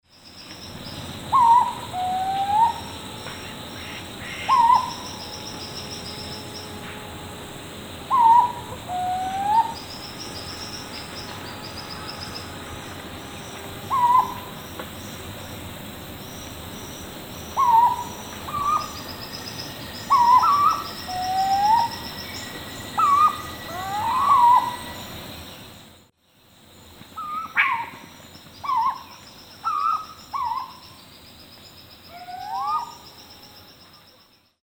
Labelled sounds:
Purple-throated Fruitcrow (Querula purpurata)
- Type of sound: call
- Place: Esmeraldas: Trinidad, Rio Cayapas, Ecuador
- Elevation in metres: 40